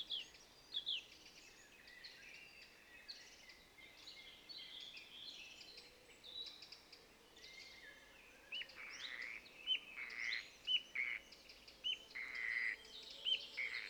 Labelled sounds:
Song Thrush (Turdus philomelos)